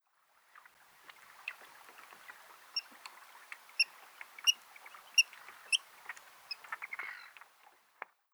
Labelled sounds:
Arctic Tern (Sterna paradisaea)
- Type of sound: call
- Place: Rumpo, Vormsi Parish, Lääne maakond, Estonia
- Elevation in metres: 0
- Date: 2021-05-23 09:00